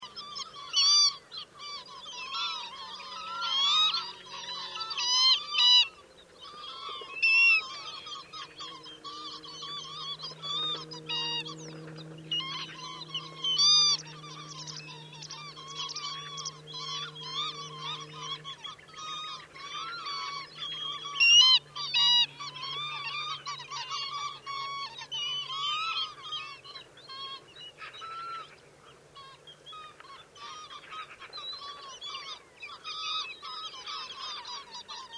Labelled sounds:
Northern Lapwing (Vanellus vanellus)
- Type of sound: call, flight call
- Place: Llacunes de Montral, Spain
- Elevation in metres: 240
- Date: 2015-12-27 11:13